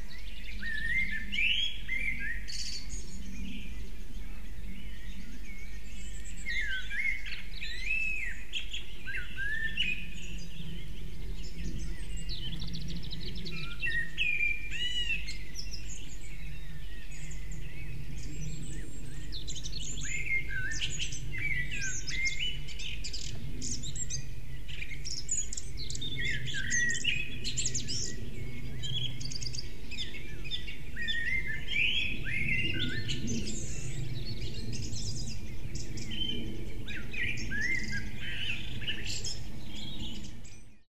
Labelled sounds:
Common Blackbird (Turdus merula)
- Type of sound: song